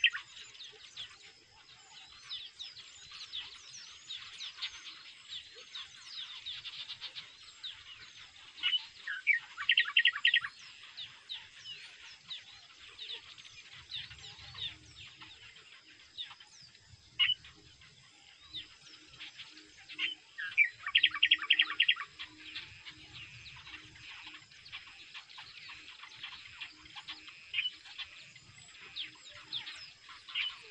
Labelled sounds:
Lesser Swamp Warbler (Acrocephalus gracilirostris)